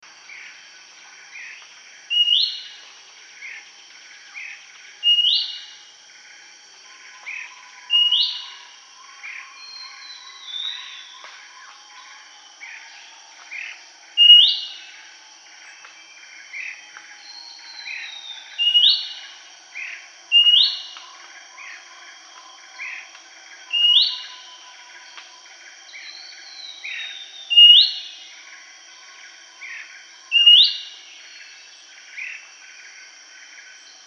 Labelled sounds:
Ferruginous Babbler (Pellorneum bicolor)
- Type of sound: call
- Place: Taman Negara: Merapoh entrance road, Pahang, Malaysia
- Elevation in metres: 180
- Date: 2016-08-22 08:39